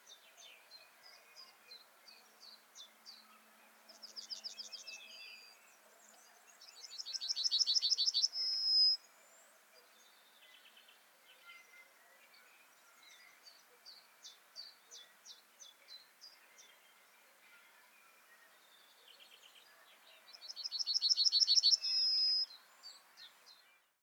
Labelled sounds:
Yellowhammer (Emberiza citrinella)
- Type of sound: song